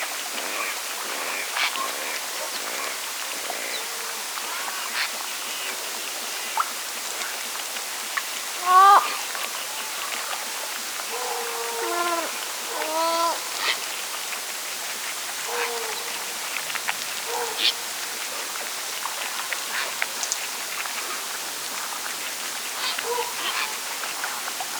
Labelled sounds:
Purple Heron (Ardea purpurea)
- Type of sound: flight call, nocturnal flight call
- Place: Saint-Joachim, Loire-Atlantique, Pays de la Loire, France
- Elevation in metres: 0
- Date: 2019-06-09 00:30